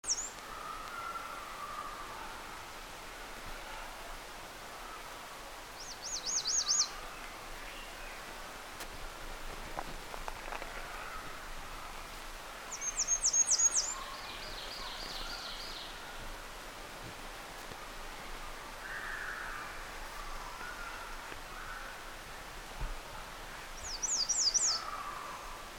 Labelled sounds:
American Redstart (Setophaga ruticilla)
- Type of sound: song
- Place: Fenton River near Lions Field, Mansfield, Tolland County, Connecticut, United States
- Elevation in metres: 70
- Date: 2017-05-11 18:30
- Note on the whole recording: Male singing 20m up in hardwood forest. Children's soccer game going on nearby